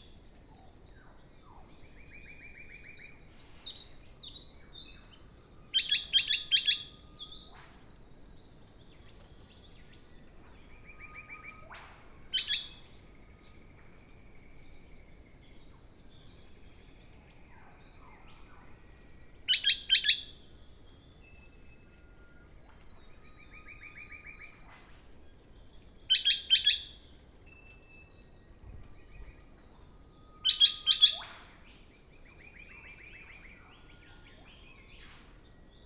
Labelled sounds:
Australian Logrunner (Orthonyx temminckii)
- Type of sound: call